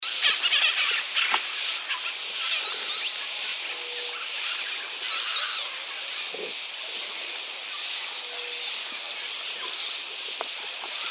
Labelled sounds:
Yellow-browed Sparrow (Ammodramus aurifrons)
- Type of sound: song
- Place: Iberia, Madre de Dios, Peru
- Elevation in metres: 300
- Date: 2011-11-15 05:50